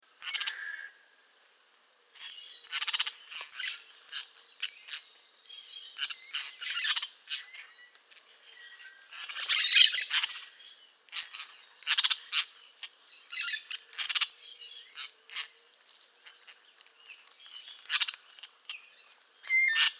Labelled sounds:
Yellow-chevroned Parakeet (Brotogeris chiriri)
- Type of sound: call
- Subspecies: chiriri
- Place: Barba Azul Nature Reserve, Beni, Bolivia
- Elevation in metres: 150
- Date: 2021-11-15 14:38